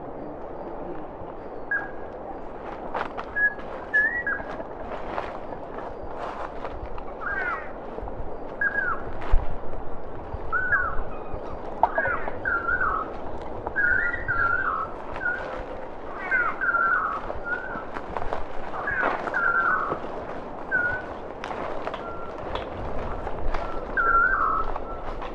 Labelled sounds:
Lance-tailed Manakin (Chiroxiphia lanceolata)
- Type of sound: call
- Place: Isla Coiba, Panama
- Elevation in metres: 0